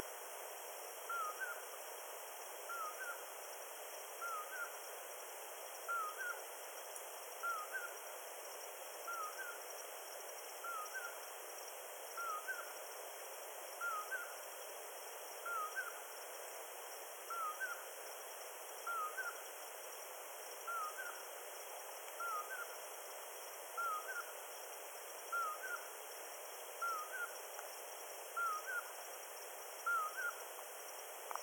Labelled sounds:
Common Poorwill (Phalaenoptilus nuttallii)
- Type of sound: song
- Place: Phantom Canyon, Fremont County, Colorado, United States
- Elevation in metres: 1700
- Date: 2006-06-09